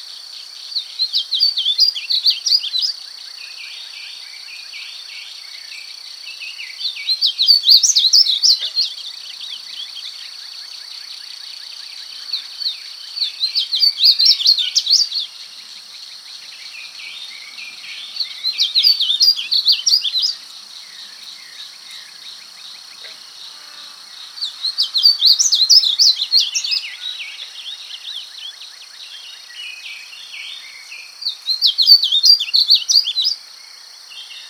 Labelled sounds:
Painted Bunting (Passerina ciris)
- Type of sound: song